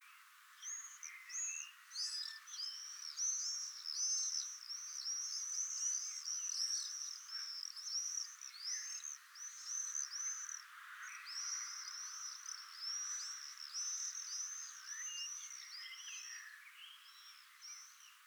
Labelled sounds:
Common Swift (Apus apus)
- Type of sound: call
- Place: Maarssen, Maarssen, Utrecht, Netherlands
- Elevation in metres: 0
- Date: 2017-05-29 20:45